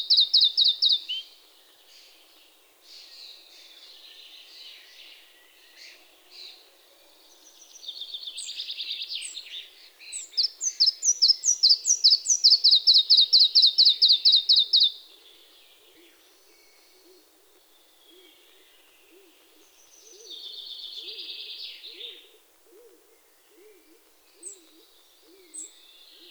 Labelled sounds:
Red-breasted Flycatcher (Ficedula parva)
- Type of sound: song